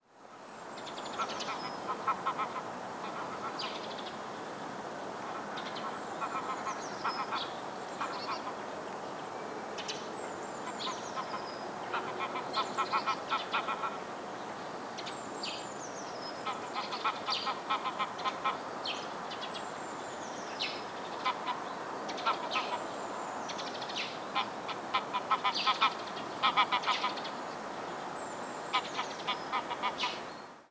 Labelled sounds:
Greylag Goose (Anser anser)
- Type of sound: flight call
- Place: Puotila, Helsinki, Uusimaa, Finland
- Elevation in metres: 10
- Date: 2022-03-19 08:00